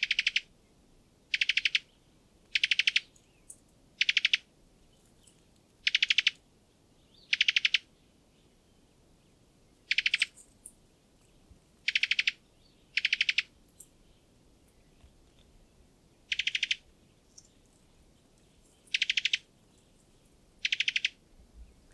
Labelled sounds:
Cuban Tody (Todus multicolor)
- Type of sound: song